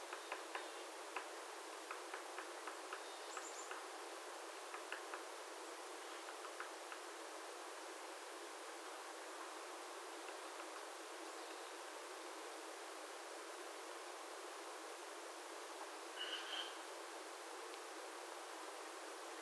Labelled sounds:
Great Spotted Woodpecker (Dendrocopos major)